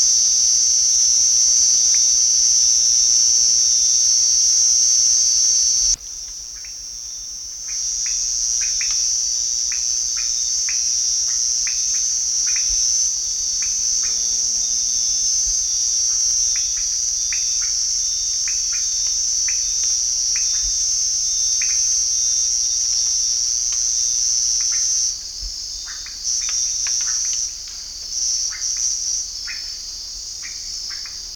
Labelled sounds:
Blackish Nightjar (Nyctipolus nigrescens)